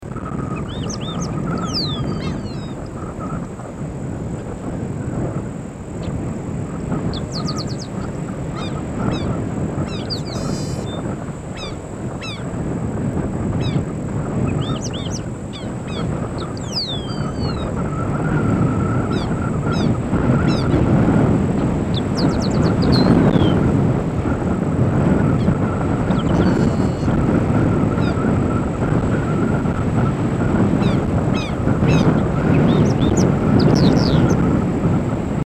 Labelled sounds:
Yellow-winged Blackbird (Agelasticus thilius)
- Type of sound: song
- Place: Trilha do Talha-Mar, PARNA Lagoa do Peixe, Tavares, Rio Grande do Sul, Brazil
- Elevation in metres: 0
- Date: 2019-11-20 07:00